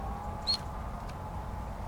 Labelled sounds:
Common Chiffchaff (Phylloscopus collybita)
- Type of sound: call
- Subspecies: tristis
- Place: Sant'Angelo in Lizzola (near Montecchio), Pesaro and Urbino, Marche, Italy
- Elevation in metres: 40
- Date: 2013-12-14 11:00
- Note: Ripetizione dello stesso vero per una decina di volte , io sono riuscito a prendere il registratore in tempo solo per l ultimo verso